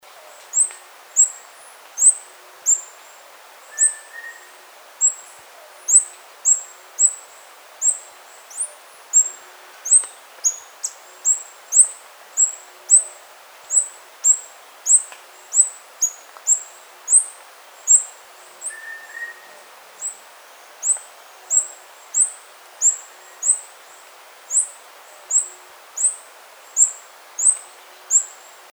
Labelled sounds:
White-throated Daggerbill (Schistes albogularis)
- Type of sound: song
- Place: Ecuador Tandayapa Bird Lodge, Tandayapa Valley, Pichincha, Ecuador
- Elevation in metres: 1800
- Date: 2002-02-09 06:30